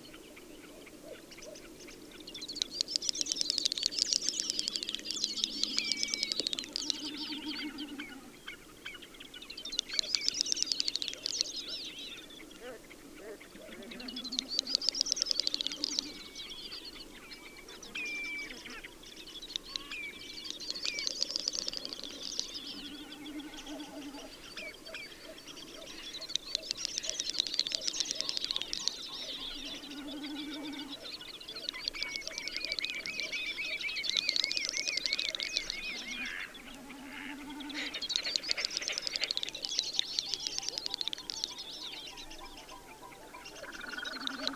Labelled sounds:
Great Snipe (Gallinago media)
- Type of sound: song